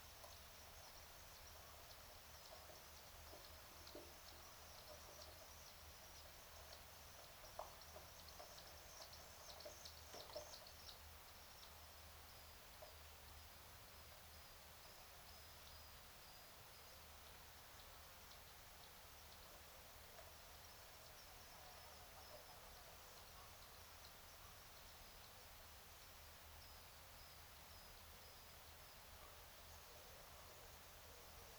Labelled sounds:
White-rumped Swift (Apus caffer)
- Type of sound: begging call